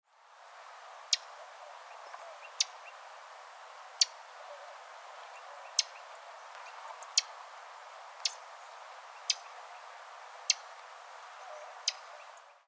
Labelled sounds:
Lincoln's Sparrow (Melospiza lincolnii)
- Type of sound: call
- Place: Laguna de Aljojuca, Mexico
- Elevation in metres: 2400
- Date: 2016-02-29 11:30